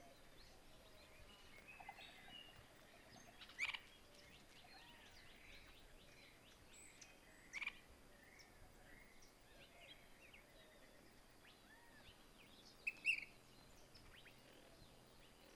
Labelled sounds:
Ash-throated Flycatcher (Myiarchus cinerascens)
- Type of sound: call